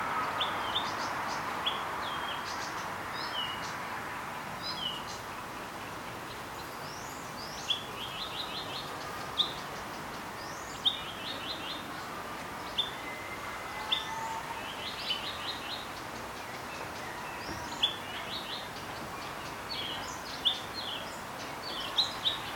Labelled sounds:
Blyth's Reed Warbler (Acrocephalus dumetorum)
- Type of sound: song
- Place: Stockholm, Stockholm Municipality, Stockholms län, Sweden
- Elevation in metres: 30
- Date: 2021-06-02 18:32
- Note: In dense vegetation but in very urban area in the middle of Stockholm! Singing from low position in bushes and not revealing itself